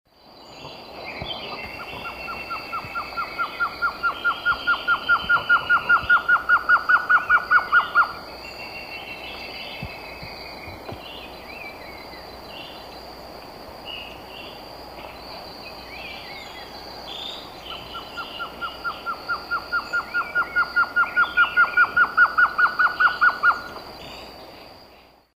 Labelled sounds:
Blue-crowned Trogon (Trogon curucui)
- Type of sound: song
- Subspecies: peruvianus
- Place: Napo: 3 km NW Guagua Sumaco, Ecuador
- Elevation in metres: 1260